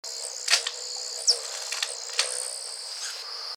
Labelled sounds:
Frilled Coquette (Lophornis magnificus)
- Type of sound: wing buzz
- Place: Reserva Biológica A. Ruschi, ES, Brazil
- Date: 1993-08-15 12:00